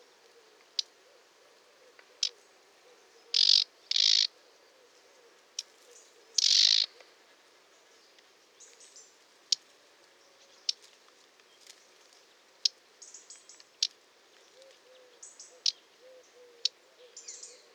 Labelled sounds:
Marsh Warbler (Acrocephalus palustris)